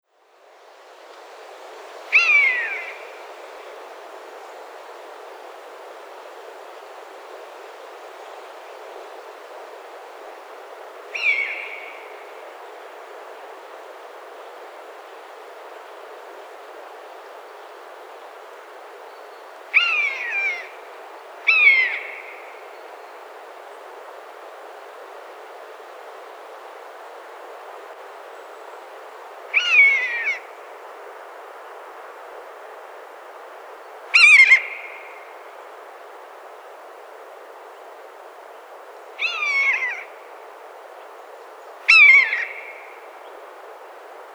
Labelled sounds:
Common Buzzard (Buteo buteo)
- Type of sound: flight call
- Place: Naturpark Stromberg-Heuchelberg, Baden-Württemberg, Germany
- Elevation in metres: 380
- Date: 2014-12-21